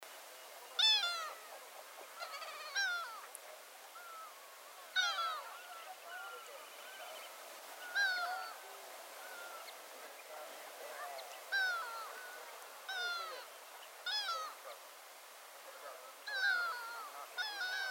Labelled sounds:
Sooty Gull (Ichthyaetus hemprichii)
- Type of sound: call
- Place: Makkah Province, Saudi Arabia
- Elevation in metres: 0
- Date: 2014-01-19 07:30
- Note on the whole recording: Several individuals fighting over rubbish